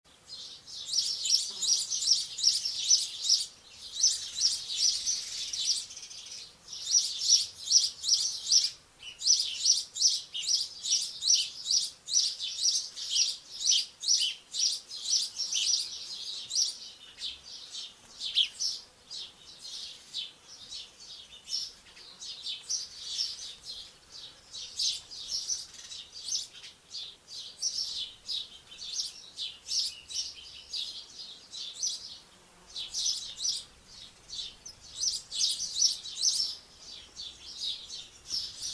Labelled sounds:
House Sparrow (Passer domesticus)
- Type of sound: alarm call, begging call, call, flight call
- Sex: female, male
- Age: juvenile
- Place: cerca del pantano de la minilla, sevilla, andalucía, Spain
- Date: 2016-06-02
- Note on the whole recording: Parte 15 de 31. Una jornada en una colonia de cría de gorrión común ubicada en el puente que cruza un pequeño arroyo en el campo cerca de una explotación de ganado vacuno. Junto a los gorriones se oyen en segundo plano las especies forestales que comparten este hábitat y también el macho residente de ruiseñor común que vive en la orilla del este arroyo. De vez en cuándo algún depredador hace que todas las aves de la zona prorrumpan en llamadas de alarma. Algún mugido esporádico denota la cercanía de las vacas de esta explotación